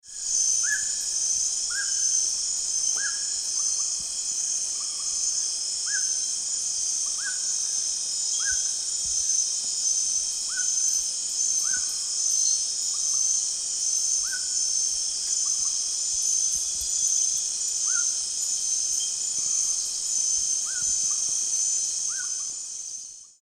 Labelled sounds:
White-winged Potoo (Nyctibius leucopterus)
- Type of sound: call
- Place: Sinnamary, route de St Elie, French Guiana
- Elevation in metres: 30
- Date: 2010-09-09
- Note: at dusk, in response to playback